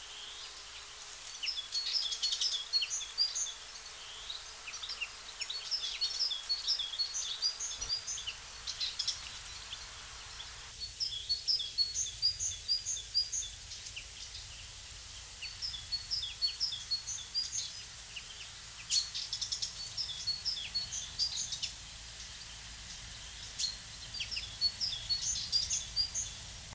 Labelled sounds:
Great Tit (Parus major)